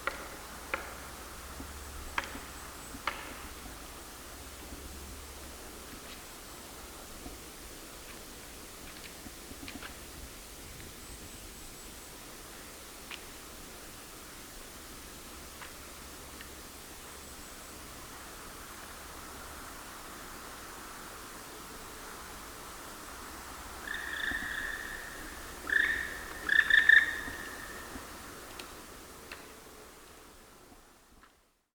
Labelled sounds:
Black Woodpecker (Dryocopus martius)